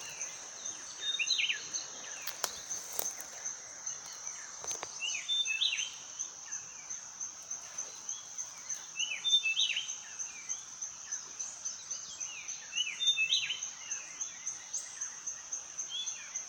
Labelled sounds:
Rufous-breasted Wren (Pheugopedius rutilus)
- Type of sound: song